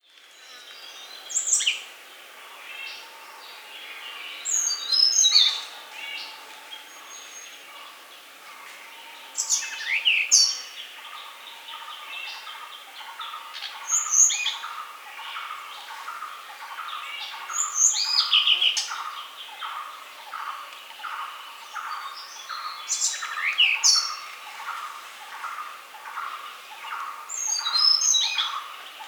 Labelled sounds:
Blue-throated Blue Flycatcher (Cyornis rubeculoides)
- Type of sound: song
- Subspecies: dialilaemus
- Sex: male
- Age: adult
- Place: Phu Chi Dao, Wiang Kaen District, Chiang Rai, Thailand
- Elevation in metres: 1250
- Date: 2023-02-19 12:35
- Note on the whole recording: Same individual as XC781632